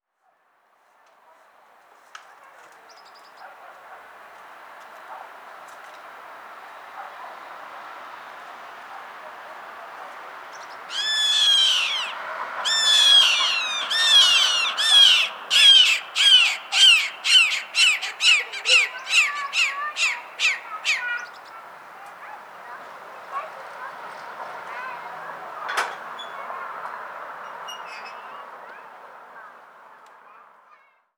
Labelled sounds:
Chimango Caracara (Milvago chimango)
- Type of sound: call, duet
- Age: adult, juvenile
- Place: Plaza Panama, Vitacura, Santiago, Región Metropolitana, Chile
- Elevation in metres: 750
- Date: 2022-03-25 18:30
- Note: ZOOM0003_Tr1 - Tiuque 1.WAV